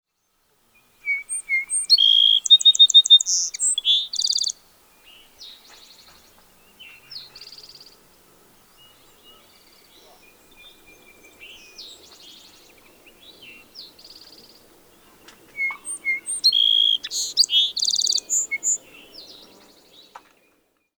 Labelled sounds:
Song Sparrow (Melospiza melodia)
- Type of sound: canto
- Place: Pisgah NF - Max Patch Mountain, United States
- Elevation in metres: 1400
- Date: 2019-04-23 09:15